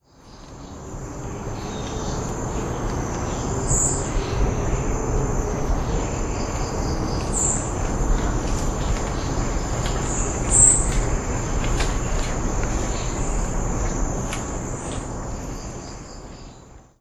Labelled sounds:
Eyebrowed Thrush (Turdus obscurus)
- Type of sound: flight call
- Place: Dairy Farm Nature Park, Singapore
- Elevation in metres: 50
- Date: 2014-12-27 09:00